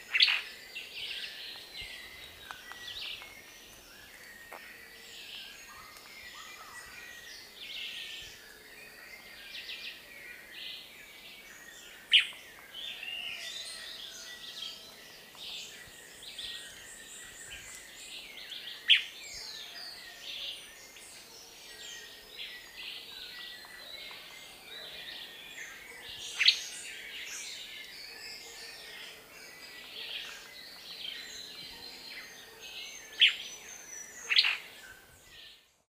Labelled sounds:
Olivaceous Elaenia (Elaenia mesoleuca)
- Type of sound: song